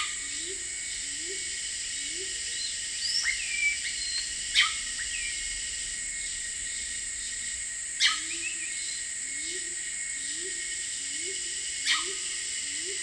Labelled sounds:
Tooth-billed Bowerbird (Scenopoeetes dentirostris)